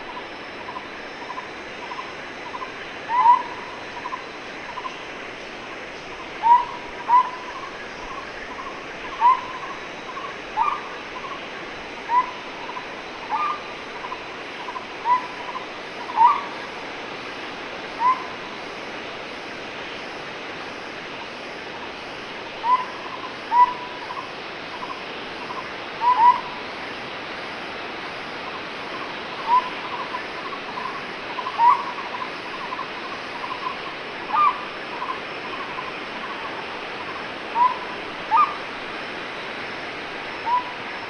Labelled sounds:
Green-eared Barbet (Psilopogon faiostrictus)
- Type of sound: call